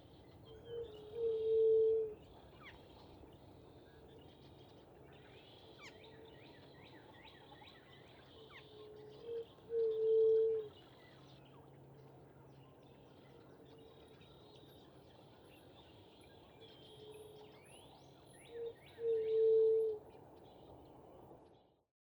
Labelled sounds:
White-tipped Dove (Leptotila verreauxi)
- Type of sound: song